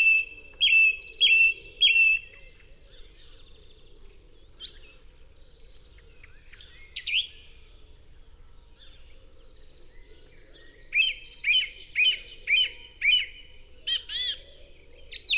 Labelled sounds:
Song Thrush (Turdus philomelos)